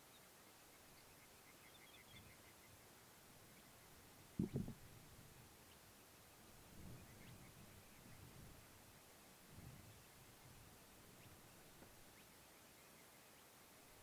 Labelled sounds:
Spotted Crake (Porzana porzana)
- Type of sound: song